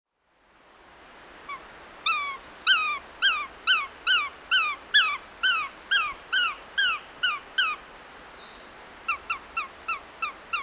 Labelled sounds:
Eurasian Sparrowhawk (Accipiter nisus)
- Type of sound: call
- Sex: female, male
- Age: adult
- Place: Kielder Forest, Northumberland, England, United Kingdom
- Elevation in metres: 200
- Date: 1988-07-16 05:30
- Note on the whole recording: food pass: male arrives plucking post, calls. aerial food pass @104 sec;female calls